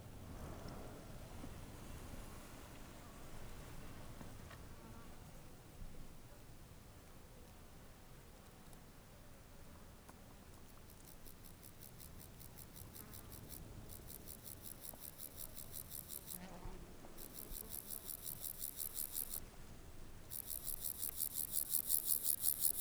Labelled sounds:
Heath Grasshopper (Chorthippus vagans)
- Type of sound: calling song
- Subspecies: dissimilis
- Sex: male
- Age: adult
- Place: Rhodos, Mt. Ataviros, summit, 2007-06-04 loc2, Greece
- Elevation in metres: 1190
- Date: 2007-06-04 12:14